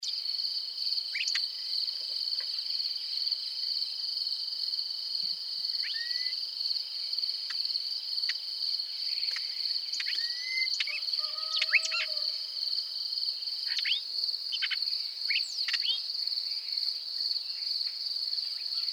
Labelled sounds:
Hooded Oriole (Icterus cucullatus)
- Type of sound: dawn song
- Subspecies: nelsoni
- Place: Portal, Arizona, United States
- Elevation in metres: 1400
- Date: 2014-07-06 04:34
- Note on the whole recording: some vocal appropriation? including Gila Woodpecker? Summer Tanager? Cactus Wren? likely the same bird as recorded much of the month